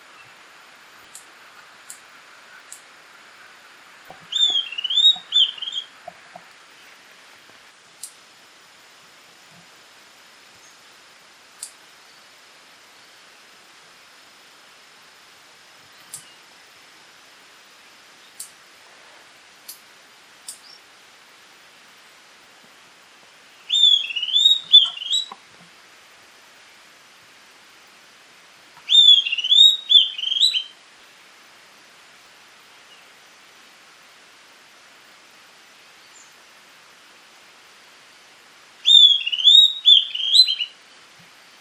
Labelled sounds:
Southern Antpipit (Corythopis delalandi)
- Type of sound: song
- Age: adult
- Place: Aparecida de Goiânia, Goiás - Serra das areias, Brazil
- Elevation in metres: 1000
- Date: 2020-12-05 7:00